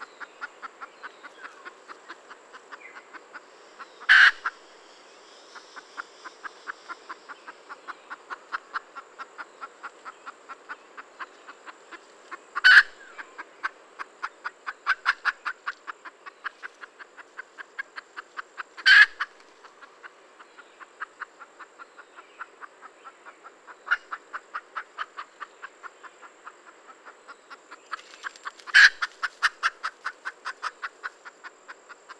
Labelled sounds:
Red Junglefowl (Gallus gallus)